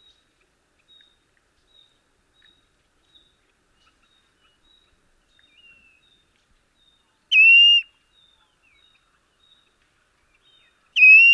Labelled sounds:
Blue-naped Mousebird (Urocolius macrourus)
- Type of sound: call